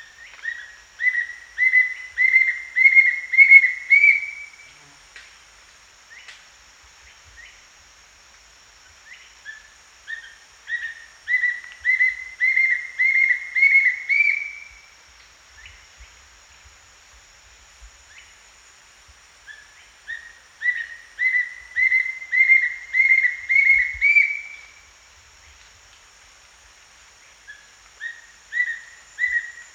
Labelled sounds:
Bright-rumped Attila (Attila spadiceus)
- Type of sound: song